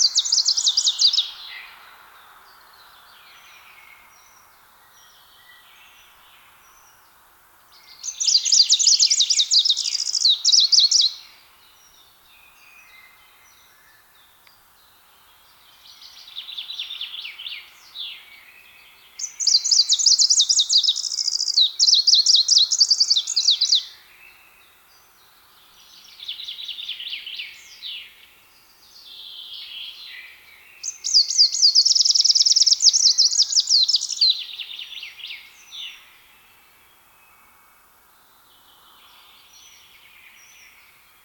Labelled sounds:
Greenish Warbler (Phylloscopus trochiloides)
- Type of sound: song